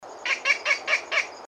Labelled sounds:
Least Bittern (Ixobrychus exilis)
- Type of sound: call
- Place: Tres Rios Overbank Wetlands, Maricopa County, Arizona, United States
- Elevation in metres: 300
- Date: 2014-07-19 07:13